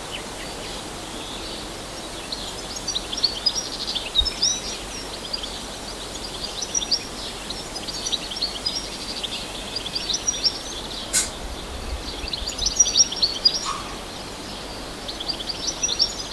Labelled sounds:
European Goldfinch (Carduelis carduelis)
- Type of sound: song